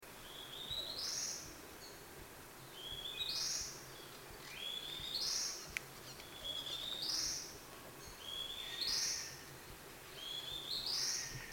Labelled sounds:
Yellow-breasted Boatbill (Machaerirhynchus flaviventer)
- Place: Mt. Lewis, Julatten, Queensland, Australia
- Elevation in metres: 1000
- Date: 2021-04-08 09:30
- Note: A bird calling repeatedly from rainforest